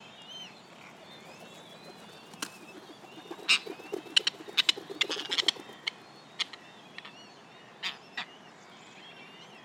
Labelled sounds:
White-tailed Tropicbird (Phaethon lepturus)
- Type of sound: call
- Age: adult
- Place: Bird Island, Seychelles
- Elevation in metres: 0
- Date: 2018-09-17 14:00
- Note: call from nest in response to passing conspecifics